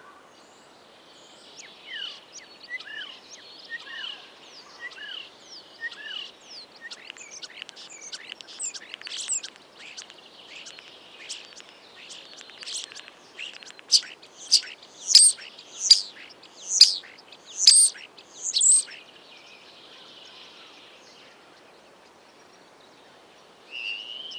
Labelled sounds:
Common Starling (Sturnus vulgaris)
- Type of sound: song